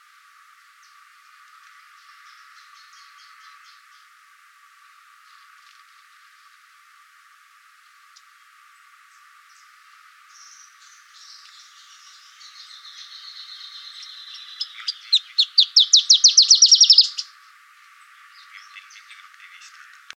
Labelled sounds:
Black-crested Warbler (Myiothlypis nigrocristata)
- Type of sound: song